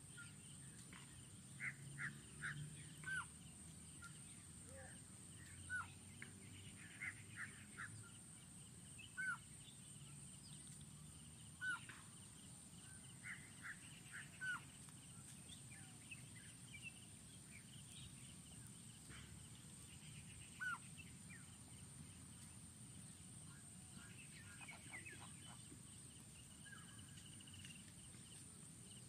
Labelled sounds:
Blue-faced Malkoha (Phaenicophaeus viridirostris)
- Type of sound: call